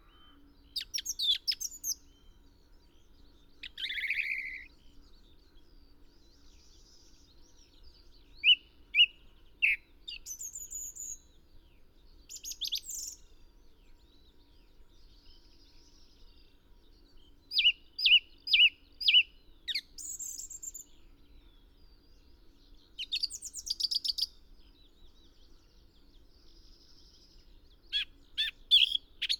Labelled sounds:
Song Thrush (Turdus philomelos)
- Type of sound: song